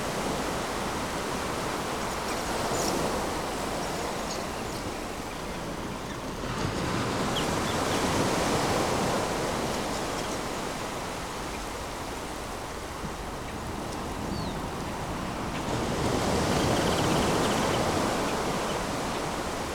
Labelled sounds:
Ruddy Turnstone (Arenaria interpres)
- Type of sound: call